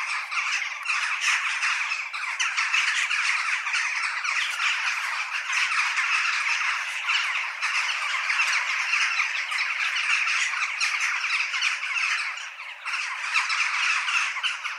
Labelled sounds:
Western Jackdaw (Coloeus monedula)
- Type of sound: call